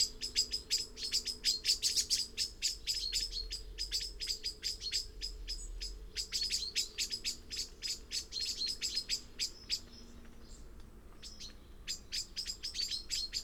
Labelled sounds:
Common Blackbird (Turdus merula)